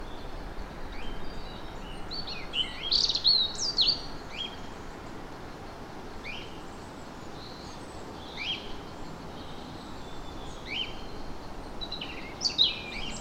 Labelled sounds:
Cockatiel (Nymphicus hollandicus)
- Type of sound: flight call
- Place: Great Britain (near London), Greater London, England, United Kingdom
- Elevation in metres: 70
- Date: 2020-09-12 06:20